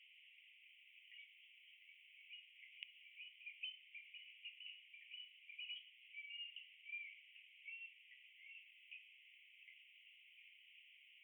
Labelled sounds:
Eurasian Stone-curlew (Burhinus oedicnemus)
- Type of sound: nocturnal flight call
- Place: Garraf (near Vilanova i la Geltrú), Barcelona, Catalunya, Spain
- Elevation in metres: 20
- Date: 2020-03-22 22:00